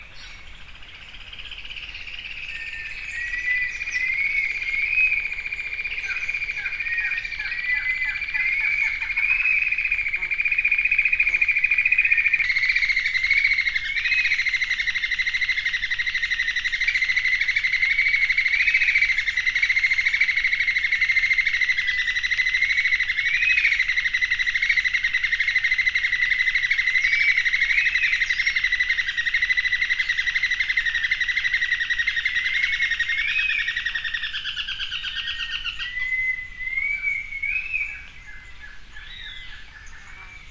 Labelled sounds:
Plain-brown Woodcreeper (Dendrocincla fuliginosa)